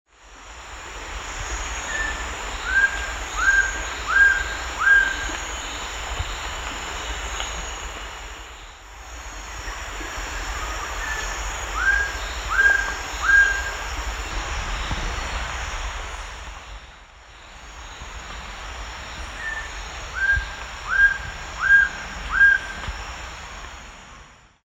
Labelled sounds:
Black-throated Trogon (Trogon rufus)
- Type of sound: song
- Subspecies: cupreicauda
- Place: Esmeraldas: Gualpi de Ónzole, Río Ónzole, Ecuador